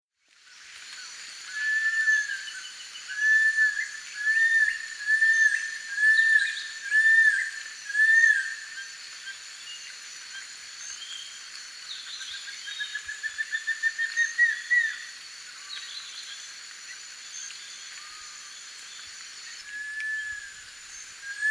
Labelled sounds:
Long-billed Woodcreeper (Nasica longirostris)
- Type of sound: song